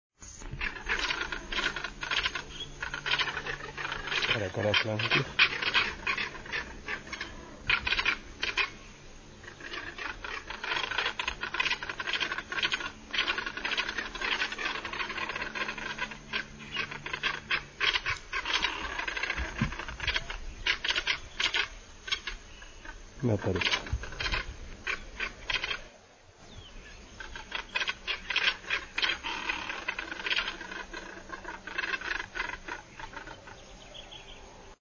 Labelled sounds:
Crested Caracara (Caracara plancus)
- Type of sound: call
- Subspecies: plancus
- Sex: female, male
- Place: Tetãvore Misiones, Paraguay
- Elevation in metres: 70
- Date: 2001-08-25 17:00
- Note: Calls from a territorial pair perched on isolated tree in open grassland. In background Pseudoleistes guirahuro